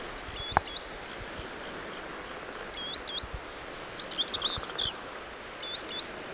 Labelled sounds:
Green Sandpiper (Tringa ochropus)
- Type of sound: flight call
- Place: Gedser, Kroghage, Denmark
- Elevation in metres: 2
- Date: 2010-06-05 06:09